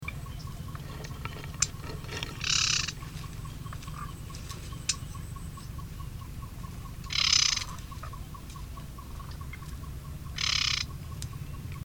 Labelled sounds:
Moustached Warbler (Acrocephalus melanopogon)
- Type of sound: call
- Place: saldi poad amreli gujarat india, India
- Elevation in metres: 100
- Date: 2014-02-05 10:30